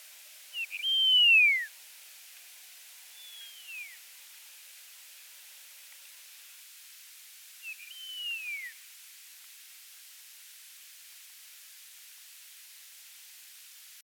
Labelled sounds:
Karoo Long-billed Lark (Certhilauda subcoronata)
- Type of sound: song